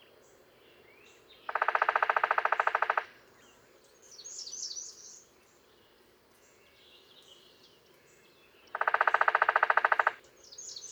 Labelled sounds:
Downy Woodpecker (Dryobates pubescens)
- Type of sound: drumming